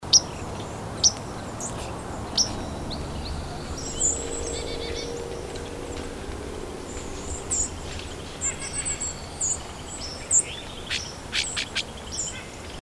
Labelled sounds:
White-throated Sparrow (Zonotrichia albicollis)
- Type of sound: call
- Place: Seven Islands Wildlife Refuge, Knoxville, Tennessee, United States
- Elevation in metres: 200
- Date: 2011-10-26